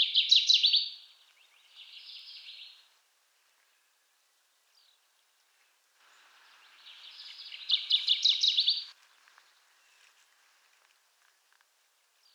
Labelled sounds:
Kirtland's Warbler (Setophaga kirtlandii)
- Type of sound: song